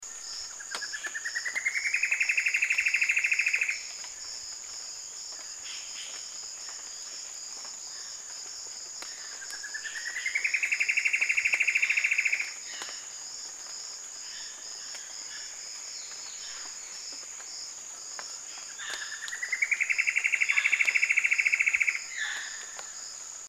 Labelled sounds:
Plumbeous Antbird (Myrmelastes hyperythrus)
- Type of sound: song
- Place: Manu Wildlife Centre, Madre de Dios, Peru
- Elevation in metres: 250
- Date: 2009-08-31 6:30